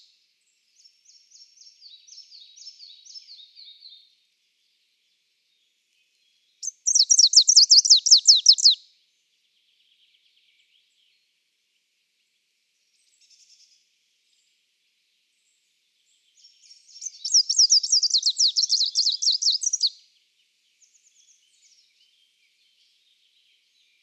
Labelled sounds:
Greenish Warbler (Phylloscopus trochiloides)
- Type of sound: song